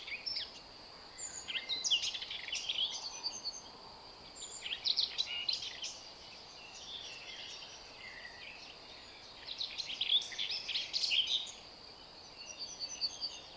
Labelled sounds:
Common Whitethroat (Curruca communis)